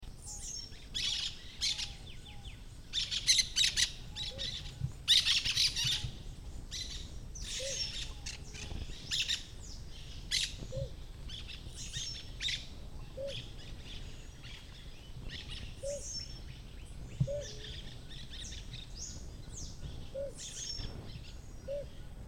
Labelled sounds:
Orange-fronted Parakeet (Eupsittula canicularis)
- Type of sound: call, song
- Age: adult
- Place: Rancho Tierra Colorada, Mexico
- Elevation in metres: 800
- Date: 2021-09-21 09:30